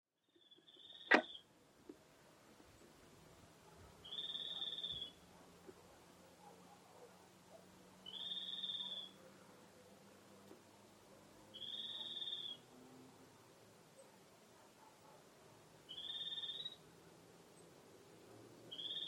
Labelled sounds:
Spillmann's Tapaculo (Scytalopus spillmanni)
- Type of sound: alarm call
- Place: Pelileo, Pelileo Canton, Tungurahua, Ecuador
- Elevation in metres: 3400
- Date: 2021-09-05 09:30